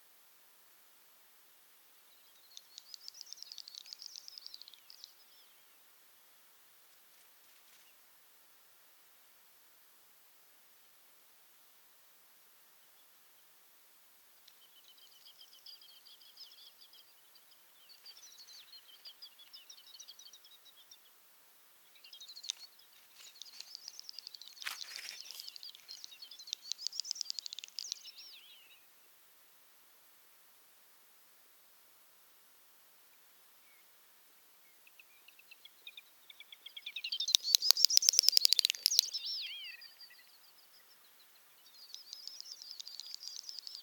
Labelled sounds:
Great Snipe (Gallinago media)
- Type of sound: song